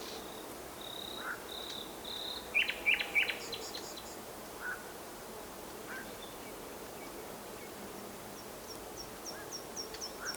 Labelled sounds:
Common Nightingale (Luscinia megarhynchos)
- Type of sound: song